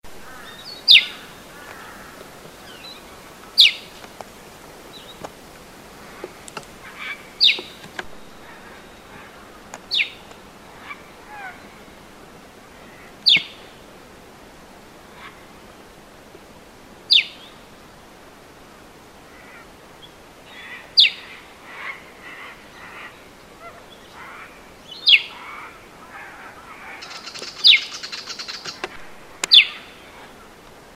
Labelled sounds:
White-gaped Honeyeater (Stomiopera unicolor)
- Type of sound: call
- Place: Gregory, Victoria - Daly Shire, Northern Territory, Australia
- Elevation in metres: 40
- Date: 2015-06-22 08:00